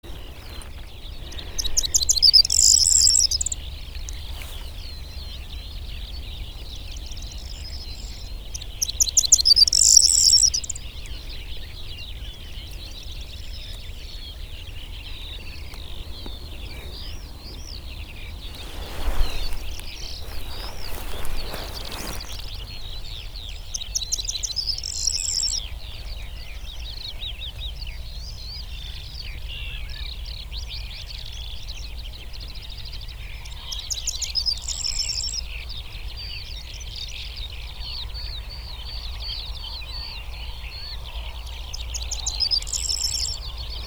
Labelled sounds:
Corn Bunting (Emberiza calandra)
- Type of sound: song
- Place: Dubovka, Dubovskiy rayon, Volgogradskaya oblast', Russian Federation
- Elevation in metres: 60
- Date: 2017-04-17 05:00